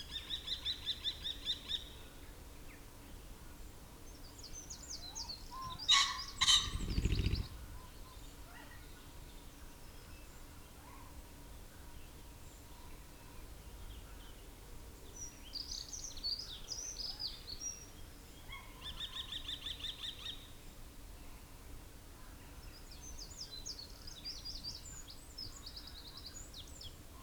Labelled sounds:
Common Kestrel (Falco tinnunculus)